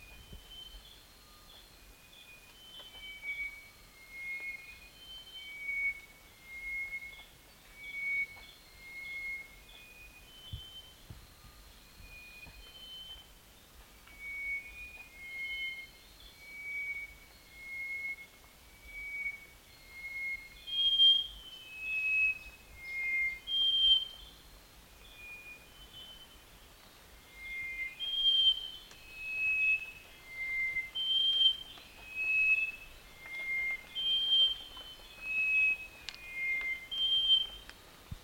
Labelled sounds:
Chestnut-breasted Wren (Cyphorhinus thoracicus)
- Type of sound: song